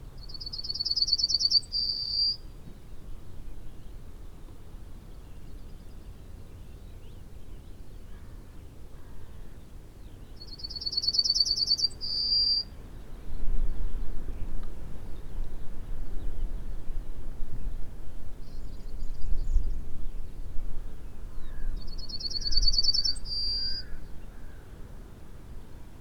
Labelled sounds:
Yellowhammer (Emberiza citrinella)
- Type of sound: song